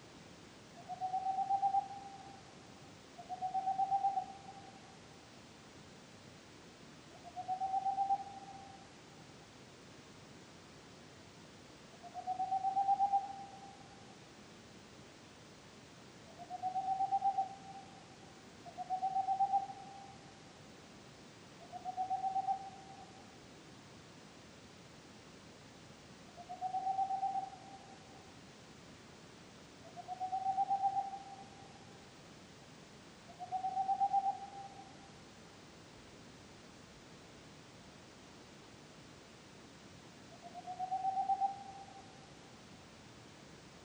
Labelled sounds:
Boreal Owl (Aegolius funereus)
- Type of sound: song